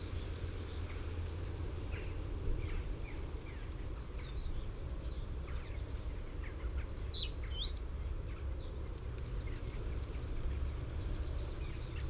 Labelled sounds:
Common Reed Bunting (Emberiza schoeniclus)
- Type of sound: song